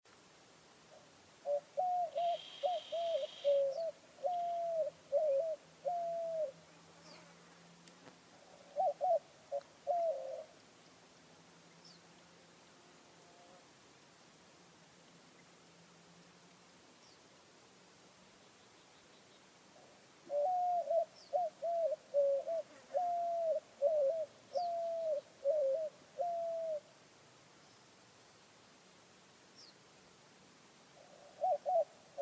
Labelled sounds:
White-winged Dove (Zenaida asiatica)
- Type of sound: song
- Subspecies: mearnsi
- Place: Arroyo Huatamote, near Percebu, Baja California, Mexico
- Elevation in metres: 100
- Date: 2008-05-07 18:30